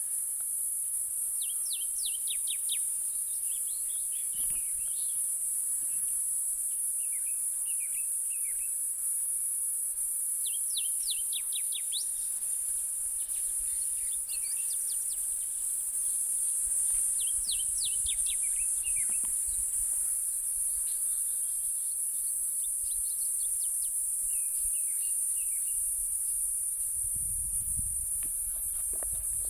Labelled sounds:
Golden-breasted Bunting (Emberiza flaviventris)
- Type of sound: call